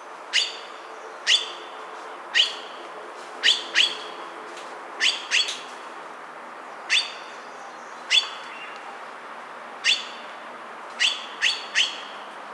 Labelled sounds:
Unicolored Jay (Aphelocoma unicolor)
- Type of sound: call